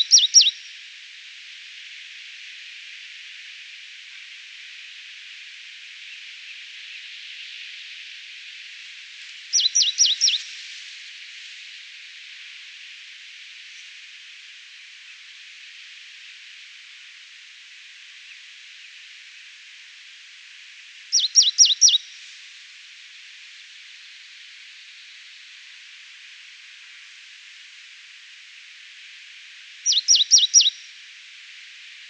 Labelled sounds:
Dusky Warbler (Phylloscopus fuscatus)
- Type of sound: song